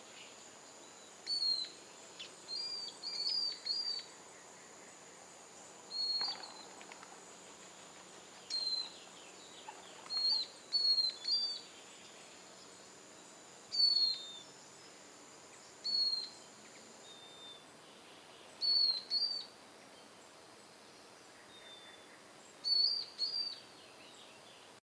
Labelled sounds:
Northern Beardless Tyrannulet (Camptostoma imberbe)